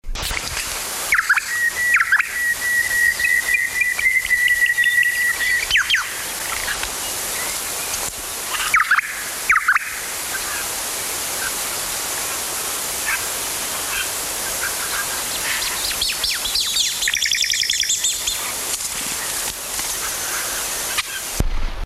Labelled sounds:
White-eared Honeyeater (Nesoptilotis leucotis)
- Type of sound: song
- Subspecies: leucotis
- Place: Murray-Sunset, Mildura Rural City, Victoria, Australia
- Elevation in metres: 80
- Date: 1989-07-18 10:00